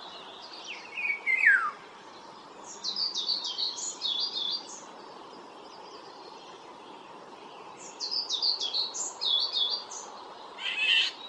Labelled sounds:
Eurasian Golden Oriole (Oriolus oriolus)